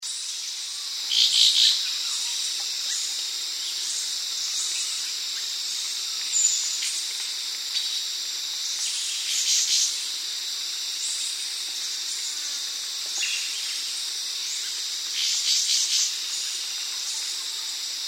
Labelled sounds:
Golden-sided Euphonia (Euphonia cayennensis)
- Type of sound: song
- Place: Serra do Navio, AP, Brazil
- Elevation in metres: 170
- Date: 2000-12-01 09:25